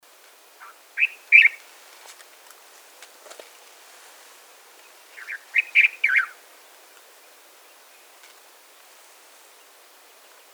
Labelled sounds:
White-spectacled Bulbul (Pycnonotus xanthopygos)
- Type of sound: song
- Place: Tanomah, Aseer Province, Saudi Arabia
- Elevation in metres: 2300
- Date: 2014-01-25 06:30